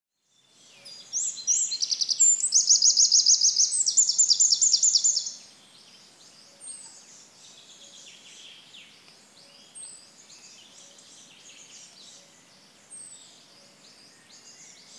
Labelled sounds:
Eurasian Wren (Troglodytes troglodytes)
- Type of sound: song
- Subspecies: hyrcanus
- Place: Makarud, Mazandaran Province, Iran
- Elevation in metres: 1300
- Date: 2022-04-19 06:10
- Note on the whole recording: m10 + internal mics (left side converted to mono)